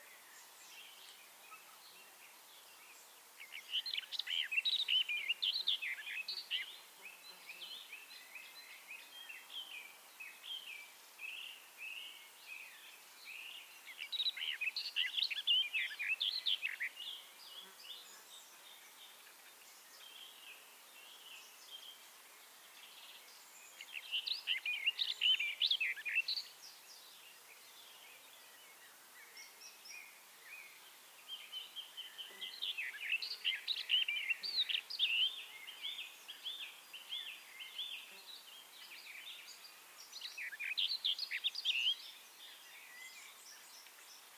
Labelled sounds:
Barred Warbler (Curruca nisoria)
- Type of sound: song